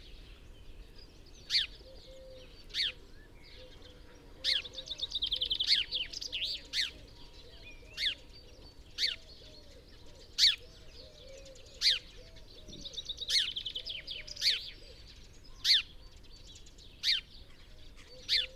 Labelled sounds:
Eurasian Tree Sparrow (Passer montanus)
- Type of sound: call